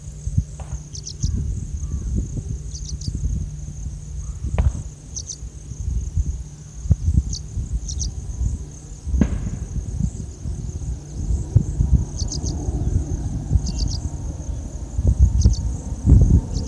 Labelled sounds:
Paddyfield Pipit (Anthus rufulus)
- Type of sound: call, song
- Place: Kelambakkam, Kanchipuram, Tamil Nadu, India
- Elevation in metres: 10
- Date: 2018-11-04 09:30